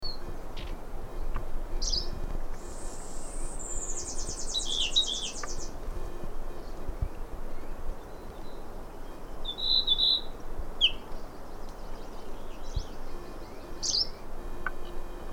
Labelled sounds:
Firethroat (Calliope pectardens)
- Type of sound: call, song
- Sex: male
- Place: Wolong-Balangshan Rd, bends below tunnel, Sichuan, China
- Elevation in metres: 3100
- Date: 2012-06-02 14:40
- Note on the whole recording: Dense, low stature trees on fairly steep slope with very little undergrowth